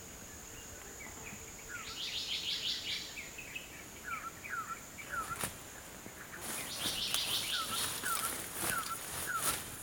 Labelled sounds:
Fraser's Rufous Thrush (Stizorhina fraseri)
- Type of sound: call
- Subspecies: vulpina
- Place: Semuliki National Park, Uganda
- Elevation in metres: 700
- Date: 2023-07-05 15:30